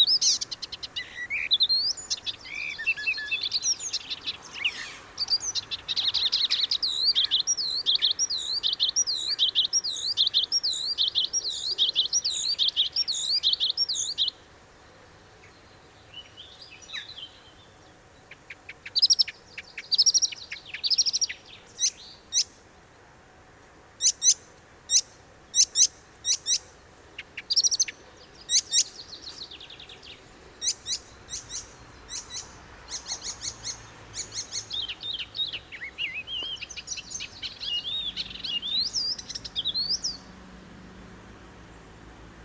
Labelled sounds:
Icterine Warbler (Hippolais icterina)
- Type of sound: song